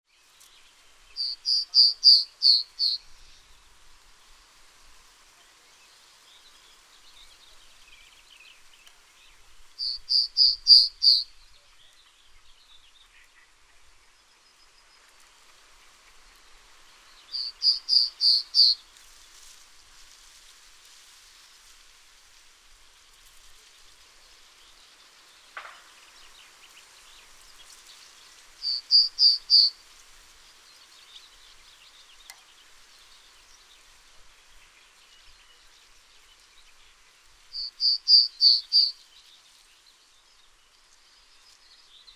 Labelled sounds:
Yellowhammer (Emberiza citrinella)
- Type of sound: aberrant, song
- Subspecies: citrinella
- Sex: male
- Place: Sejny, sejneński, podlaskie, Poland
- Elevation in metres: 130
- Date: 2016-05-25 18:00
- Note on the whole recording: Aberrant motive of this bird. Could be an effect of learning motives of songs by Pine Bunting (Emberiza leucocephalos)